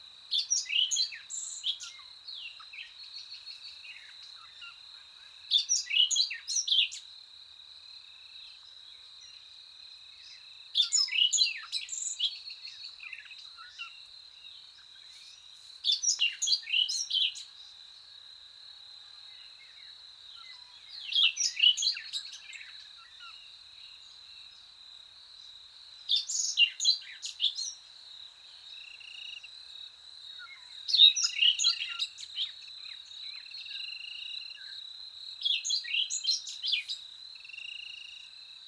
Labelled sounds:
Orange-billed Nightingale-Thrush (Catharus aurantiirostris)
- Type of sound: song